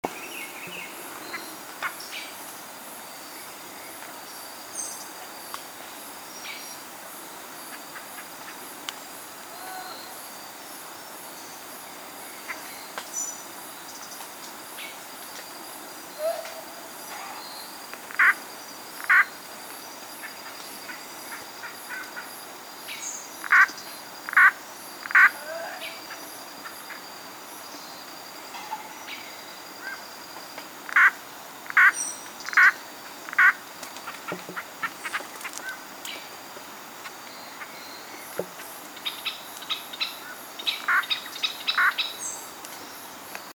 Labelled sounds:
Rio de Janeiro Antbird (Cercomacra brasiliana)
- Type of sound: call, song
- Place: Boa Nova, BA - wet forest, Brazil
- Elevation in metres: 700
- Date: 2002-07-23 14:37
- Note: initially in vine covered tree at forest edge and then flew into bushes in pasture - quiet calls and song by male